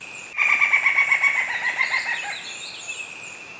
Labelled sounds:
Golden-headed Quetzal (Pharomachrus auriceps)
- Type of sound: call
- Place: El Morro road, Merida, Venezuela
- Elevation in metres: 2000
- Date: 2000-07-29 09:00
- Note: ID certainty 100%. (Archiv. tape 113 side B track 52 seq. A)